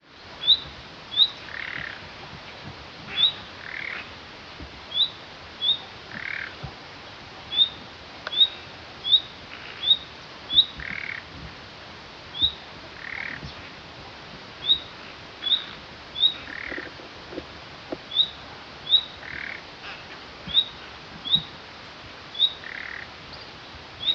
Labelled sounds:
Common Nightingale (Luscinia megarhynchos)
- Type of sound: alarm call
- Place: Momas, Pyrénées-Atlantiques, Aquitaine, France
- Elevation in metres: 150
- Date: 2013-09-01 08:00